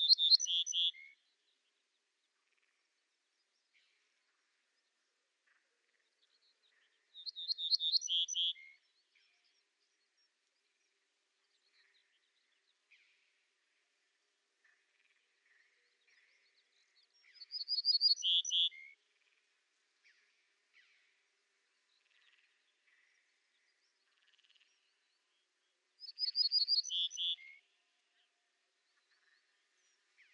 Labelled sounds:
Ortolan Bunting (Emberiza hortulana)
- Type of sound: song